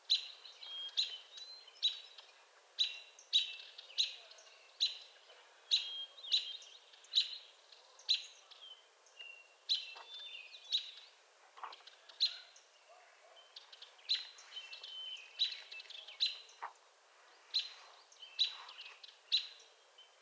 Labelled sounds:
American Robin (Turdus migratorius)
- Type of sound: call